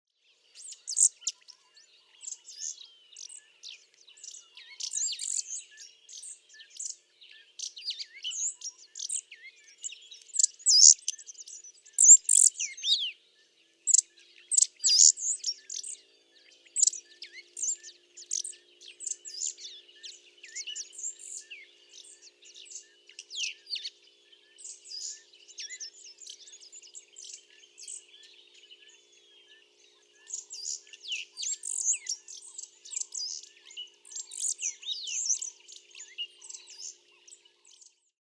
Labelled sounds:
Fiscal Flycatcher (Melaenornis silens)
- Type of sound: song
- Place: South of Swellendam, Western Cape, South Africa
- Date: 2017-09-27 08:00